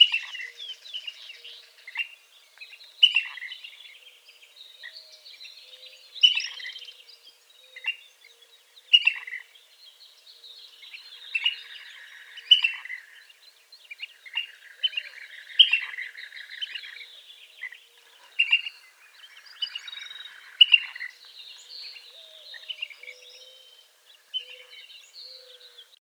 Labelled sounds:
Ash-throated Flycatcher (Myiarchus cinerascens)
- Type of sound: dawn song